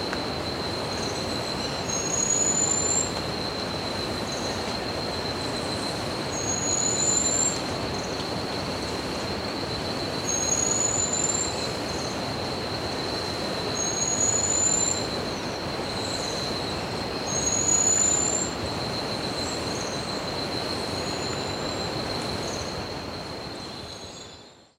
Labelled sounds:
Black-streaked Puffbird (Malacoptila fulvogularis)
- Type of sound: song